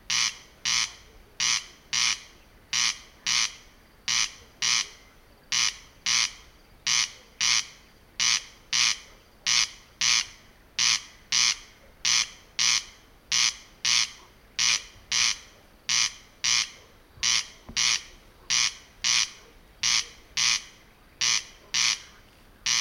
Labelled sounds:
Corn Crake (Crex crex)
- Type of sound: song